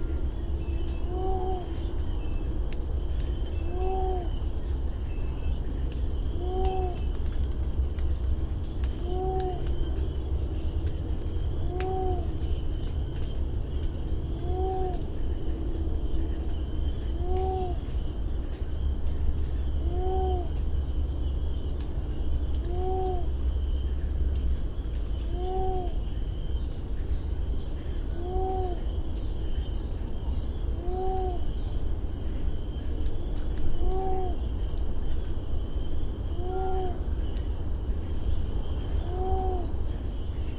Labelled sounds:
Grey-headed Dove (Leptotila plumbeiceps)
- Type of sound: song